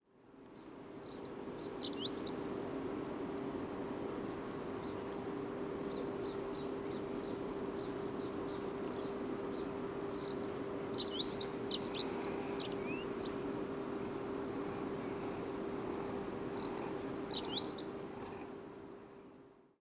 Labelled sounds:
Dunnock (Prunella modularis)
- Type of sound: song
- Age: adult
- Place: Arrondissement de Pau (near Mourenx), Pyrénées-Atlantiques, Nouvelle-Aquitaine, France
- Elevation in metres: 110
- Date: 2023-05-11 09:50
- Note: In an industrial environment